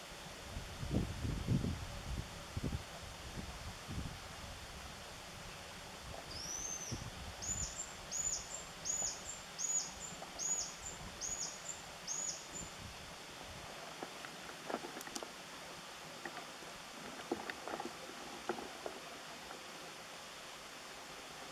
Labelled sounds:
Slaty-backed Chat-Tyrant (Ochthoeca cinnamomeiventris)
- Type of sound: call